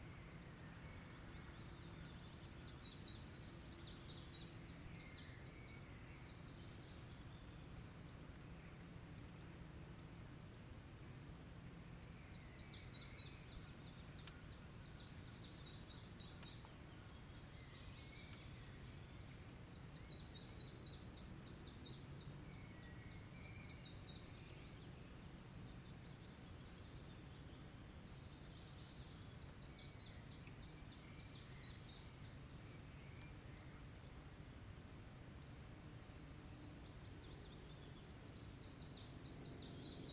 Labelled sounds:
Common Chiffchaff (Phylloscopus collybita)
- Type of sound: song